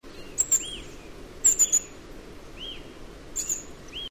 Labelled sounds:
Thorn-tailed Rayadito (Aphrastura spinicauda)
- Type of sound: call, contact call
- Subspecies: spinicauda
- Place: Chile Parque Alerce Andino, Chile
- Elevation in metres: 130
- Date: 2006-02-04